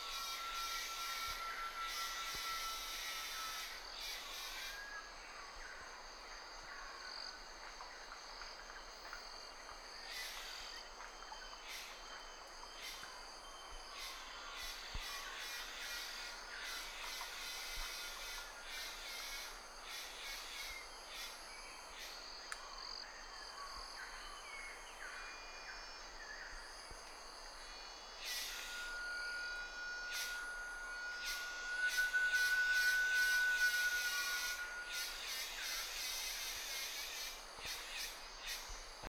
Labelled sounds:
Brazilian Tinamou (Crypturellus strigulosus)
- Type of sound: song